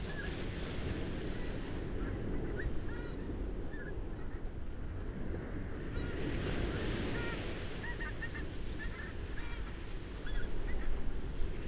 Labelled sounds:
Pink-footed Goose (Anser brachyrhynchus)
- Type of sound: call, flight call
- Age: adult
- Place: Budle Bay, Northumberland, England, United Kingdom
- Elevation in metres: 0
- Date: 2019-11-01 17:02
- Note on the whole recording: Pink-footed geese calls ... parabolic ... not filtered ... background noise